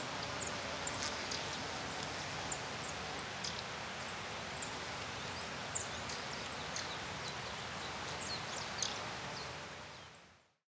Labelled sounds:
Rufous-fronted Bushtit (Aegithalos iouschistos)
- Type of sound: call